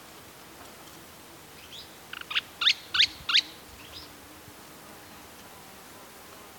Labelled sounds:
Russet-bellied Spinetail (Synallaxis zimmeri)
- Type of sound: call
- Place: Sinsicap, La Libertad, Peru
- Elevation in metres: 2300
- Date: 2013-08-18 10:30